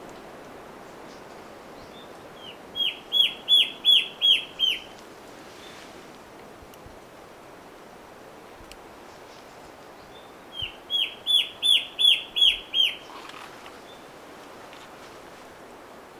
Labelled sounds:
Slender Antbird (Rhopornis ardesiacus)
- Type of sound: song
- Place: Boa Nova dry forest, Bahia, Brazil
- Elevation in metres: 950
- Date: 2017-11-04 18:00